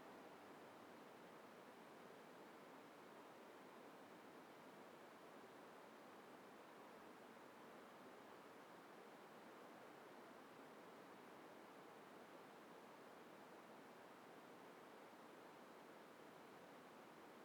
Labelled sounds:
Tawny Owl (Strix aluco)
- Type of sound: begging call